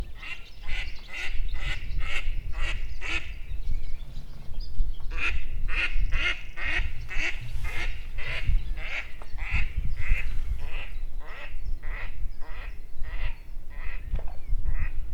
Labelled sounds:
Gadwall (Mareca strepera)
- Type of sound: flight call
- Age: adult
- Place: Region Hannover (near Wunstorf), Niedersachsen, Germany
- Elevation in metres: 40
- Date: 2021-04-30 19:23